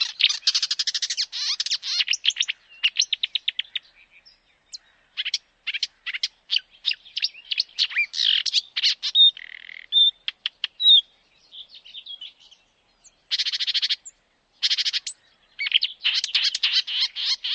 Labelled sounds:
Marsh Warbler (Acrocephalus palustris)